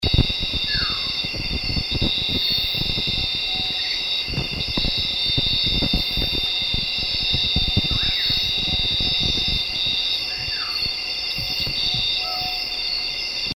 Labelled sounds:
Pauraque (Nyctidromus albicollis)
- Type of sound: song
- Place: Parque Natural Tatama, Colombia
- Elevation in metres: 2400
- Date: 2013-03-26 18:00